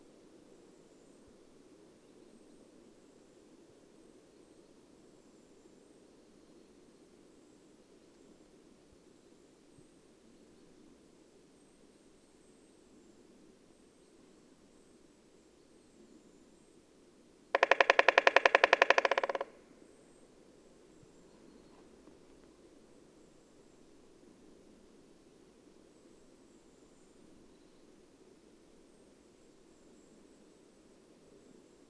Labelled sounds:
Eurasian Three-toed Woodpecker (Picoides tridactylus)
- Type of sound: drumming